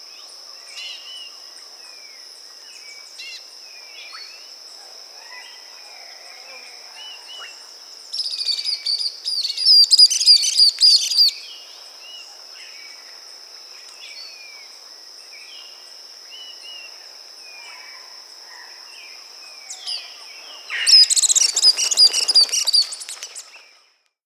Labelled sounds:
Lemon-browed Flycatcher (Conopias cinchoneti)
- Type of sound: call